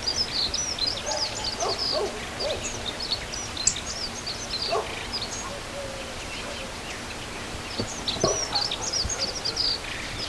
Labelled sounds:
Dunnock (Prunella modularis)
- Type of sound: song